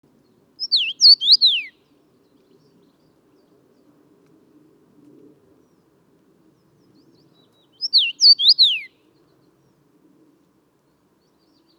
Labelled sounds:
Common Rosefinch (Carpodacus erythrinus)
- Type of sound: song
- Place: Kochelmoos, Germany
- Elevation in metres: 600
- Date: 2008-06-14